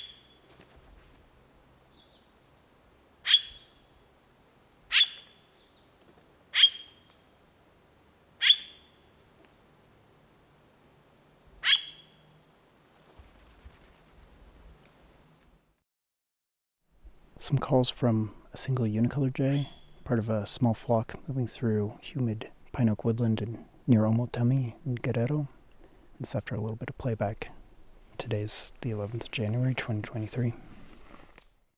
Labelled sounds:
Unicolored Jay (Aphelocoma unicolor)
- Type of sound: call